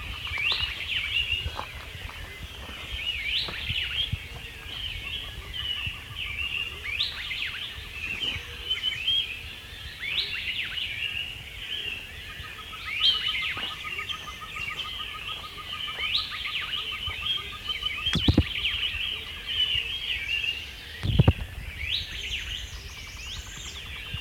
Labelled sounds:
Streaked Flycatcher (Myiodynastes maculatus)
- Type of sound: dawn song